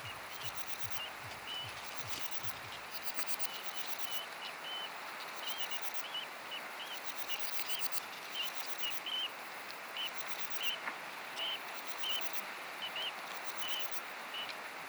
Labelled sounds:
Dunlin (Calidris alpina)